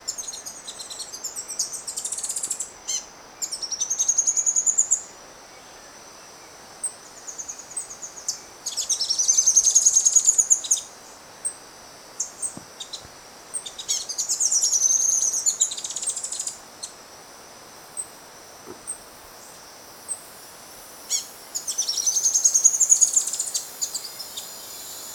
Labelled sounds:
Rufous-headed Tanager (Hemithraupis ruficapilla)
- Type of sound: call, song
- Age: adult
- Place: Brotas, Brotas, São Paulo, Brazil
- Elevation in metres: 650
- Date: 2019-12-24 17:30